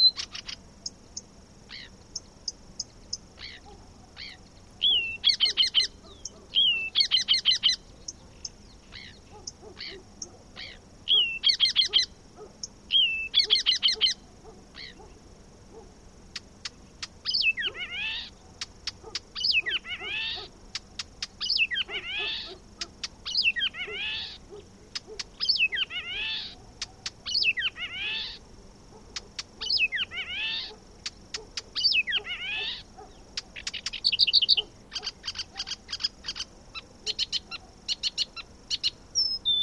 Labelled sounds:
Blyth's Reed Warbler (Acrocephalus dumetorum)
- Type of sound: song